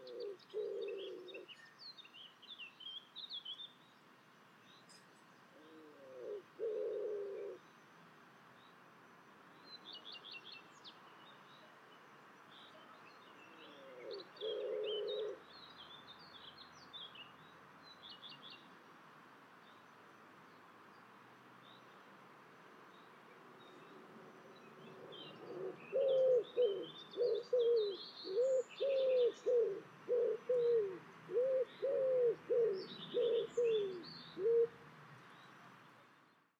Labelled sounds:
Common Wood Pigeon (Columba palumbus)
- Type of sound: song